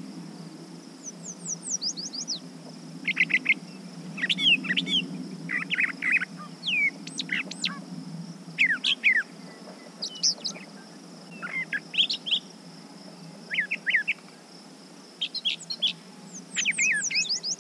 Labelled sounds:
Brown Thrasher (Toxostoma rufum)
- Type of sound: song